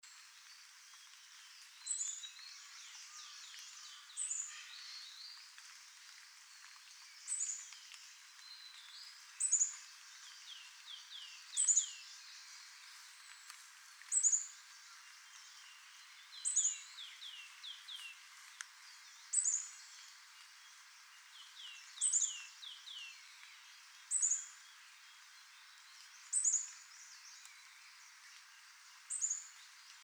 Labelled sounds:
Yellow-bellied Tit (Pardaliparus venustulus)
- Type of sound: call
- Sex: male
- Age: adult
- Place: Hubei Province Shen Nongjia NR, China
- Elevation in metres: 2000
- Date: 2021-05-14 05:54